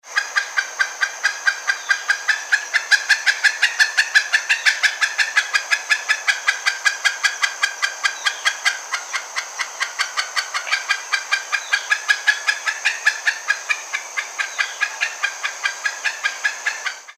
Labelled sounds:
Grey-cowled Wood Rail (Aramides cajaneus)
- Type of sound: song
- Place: Reserva Costanera Sur-Buenos Aires, Argentina